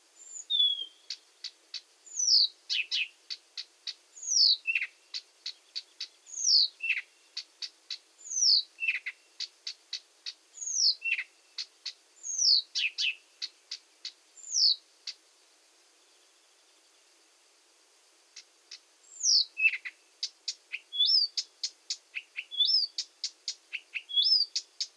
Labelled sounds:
Blyth's Reed Warbler (Acrocephalus dumetorum)
- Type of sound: song